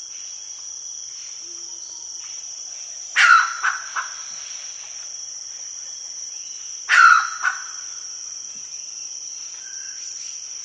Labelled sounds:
Malayan Peacock-Pheasant (Polyplectron malacense)
- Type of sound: call